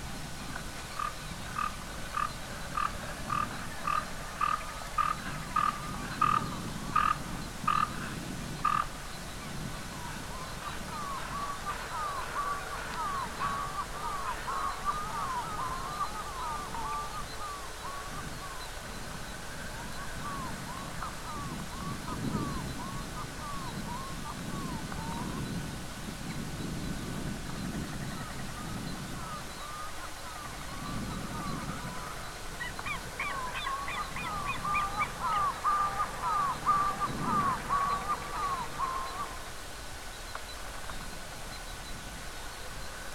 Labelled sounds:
Giant Snipe (Gallinago undulata)
- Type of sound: ID certainty 100%. (Archiv. tape 381 side A track 17 seq. B)